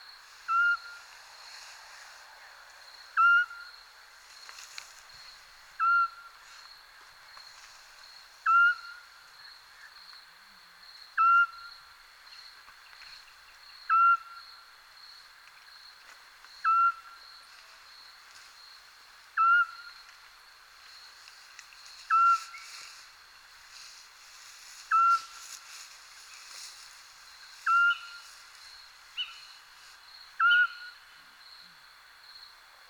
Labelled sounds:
Eurasian Scops Owl (Otus scops)
- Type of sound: song
- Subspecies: scops
- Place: Saint-Bauzille-de-Putois, Hérault, Occitanie, France
- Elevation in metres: 140
- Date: 2019-05-14 22:00